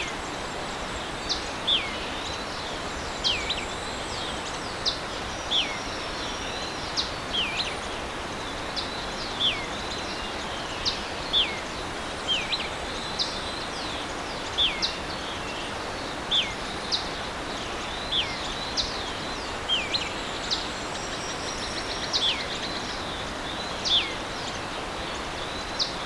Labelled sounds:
Euler's Flycatcher (Lathrotriccus euleri)
- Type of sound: dawnsong